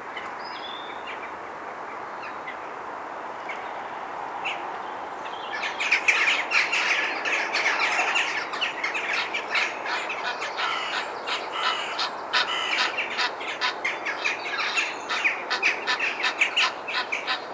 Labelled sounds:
Egyptian Goose (Alopochen aegyptiaca)